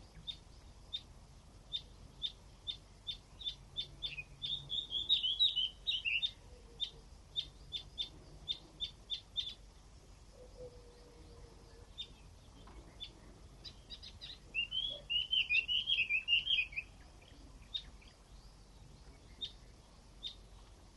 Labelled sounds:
Spiny Babbler (Turdoides nipalensis)
- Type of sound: song